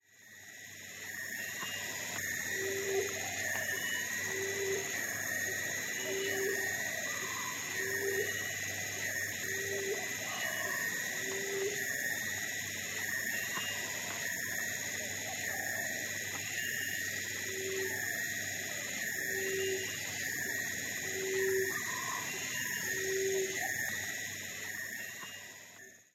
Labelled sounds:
Common Emerald Dove (Chalcophaps indica)
- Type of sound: song
- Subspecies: indica
- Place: Pekan, Pahang, Malaysia
- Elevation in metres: 20
- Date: 2023-05-30 09:00